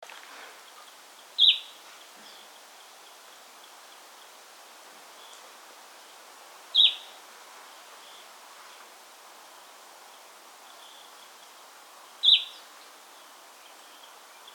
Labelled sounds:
Cape Sparrow (Passer melanurus)
- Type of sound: call
- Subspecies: damarensis
- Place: Benfontijn Gamereserve, Lejweleputswa, Free State, South Africa
- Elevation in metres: 1200
- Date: 2013-01-22
- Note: bird was a male